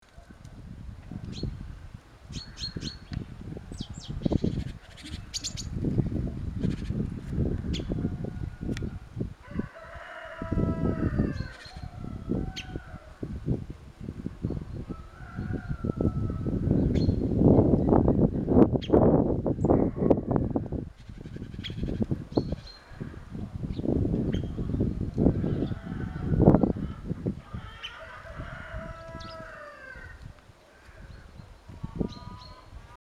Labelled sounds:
Great Tit (Parus major)
- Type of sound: call
- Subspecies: major
- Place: Toky, Pidvolochys'kyi district, Ternopil's'ka oblast, Ukraine
- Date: 2017-01-02 11:18